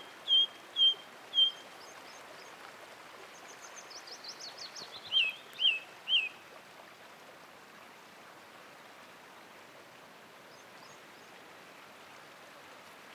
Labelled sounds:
Ring Ouzel (Turdus torquatus)
- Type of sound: song